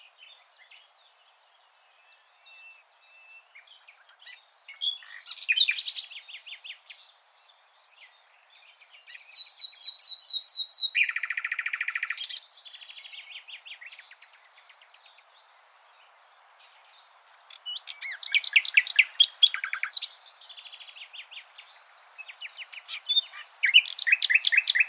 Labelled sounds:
Common Nightingale (Luscinia megarhynchos)
- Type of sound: song